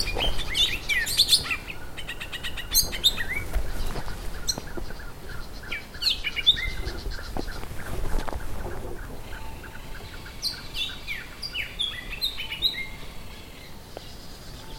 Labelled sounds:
Olivaceous Saltator (Saltator olivascens)
- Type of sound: song
- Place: Aparta Hotel el Oasis, Taganga, Santa Marta, Magdalena, Colombia
- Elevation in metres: 70
- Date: 2017-01-05 08:00
- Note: Another cut XC389156